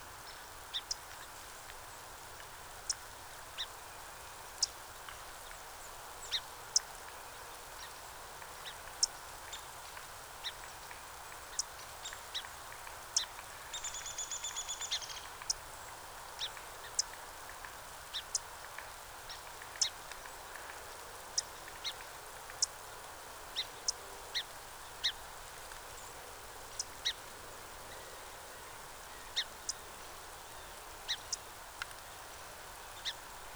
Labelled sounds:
Field Sparrow (Spizella pusilla)
- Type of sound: alarm call
- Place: Upper Moreland Township (near Bryn Athyn), Montgomery County, Pennsylvania, United States
- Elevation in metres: 80
- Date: 2024-01-06 12:02